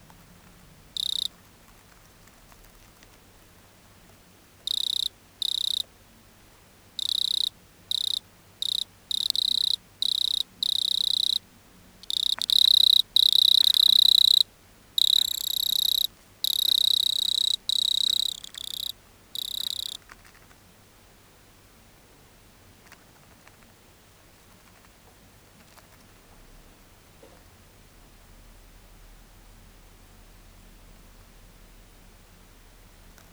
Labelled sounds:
Wood Cricket (Nemobius sylvestris)
- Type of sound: courtship song